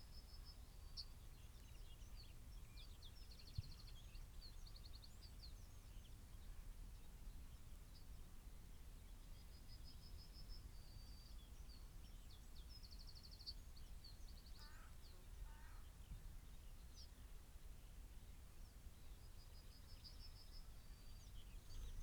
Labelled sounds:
Common Whitethroat (Curruca communis)
- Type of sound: song